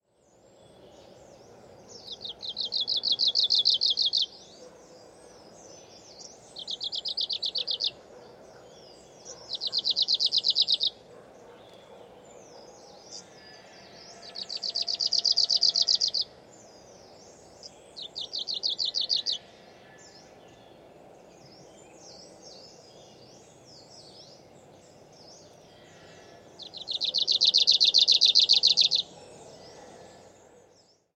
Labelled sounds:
Arctic Warbler (Phylloscopus borealis)
- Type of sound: song
- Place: Muchinka, Russian Federation
- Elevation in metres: 160
- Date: 2016-05-19 07:37